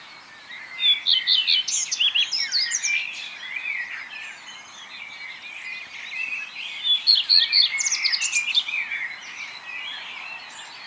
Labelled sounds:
Common Redstart (Phoenicurus phoenicurus)
- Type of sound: song
- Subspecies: phoenicurus
- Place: Arrondissement de Mulhouse (near Saint-Louis), Haut-Rhin, Grand Est, France
- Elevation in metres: 280
- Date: 2024-04-27 05:53